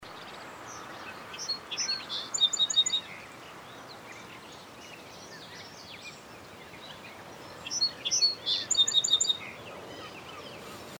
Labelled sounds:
Song Sparrow (Melospiza melodia)
- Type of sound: song
- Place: Jamaica Bay Wildlife Refuge, New York City, United States
- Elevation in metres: 0
- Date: 2014-08-03 08:30